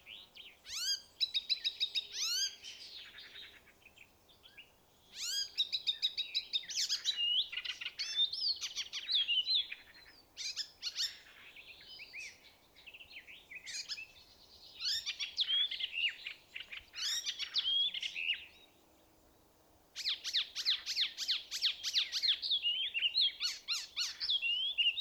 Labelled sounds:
Icterine Warbler (Hippolais icterina)
- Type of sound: song